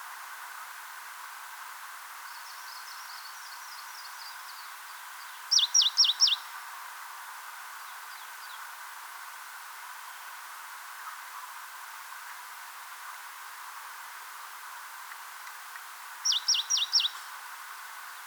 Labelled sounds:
Dusky Warbler (Phylloscopus fuscatus)
- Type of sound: song